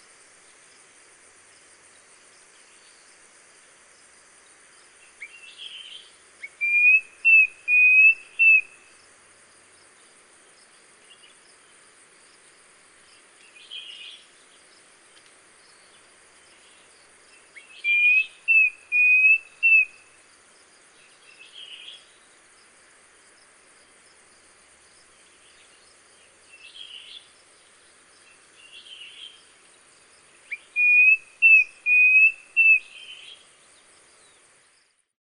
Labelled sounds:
Klaas's Cuckoo (Chrysococcyx klaas)
- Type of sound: song